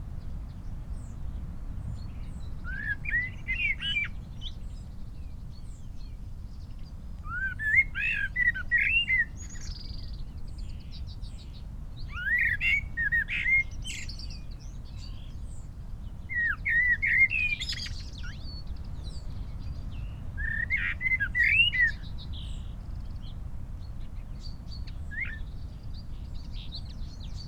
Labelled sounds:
Common Blackbird (Turdus merula)
- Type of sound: song